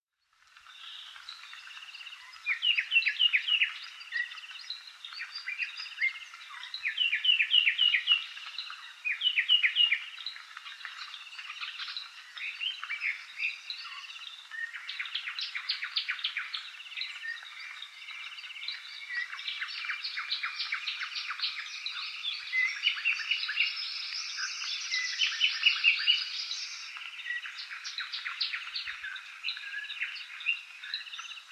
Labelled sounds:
Sepia-brown Wren (Cinnycerthia olivascens)
- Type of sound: song
- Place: Abra Patricia road, San Martín, Peru
- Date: 2008-01-05 07:15
- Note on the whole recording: ID certainty 100%. (Archiv. tape 526 side A track 92 seq. A)